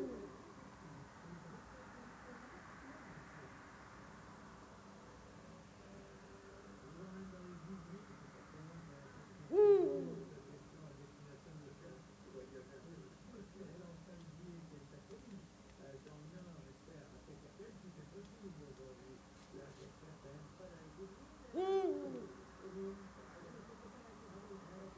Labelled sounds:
Eurasian Eagle-Owl (Bubo bubo)
- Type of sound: song